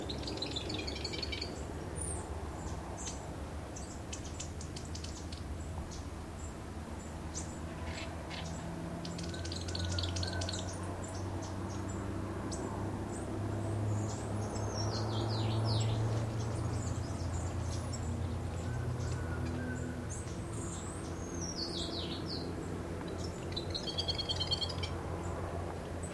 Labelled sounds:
Scarlet-bellied Mountain Tanager (Anisognathus igniventris)
- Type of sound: song
- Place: San Juan de Pasto, Corregimiento de Daza, Nariño, Colombia
- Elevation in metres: 2800
- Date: 2005-10-21